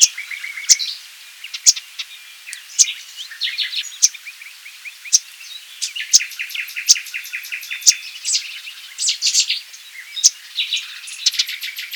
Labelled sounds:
Cetti's Warbler (Cettia cetti)
- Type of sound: alarm call